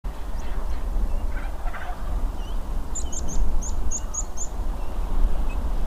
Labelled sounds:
Meadow Pipit (Anthus pratensis)
- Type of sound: flight call
- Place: espartinas, sevilla, andalucía, Spain
- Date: 2017-01-07
- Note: Grabado por audiotrampeo en un olivar avandonado cerca del pueblo donde la gente va a pasear y sacar sus mascotas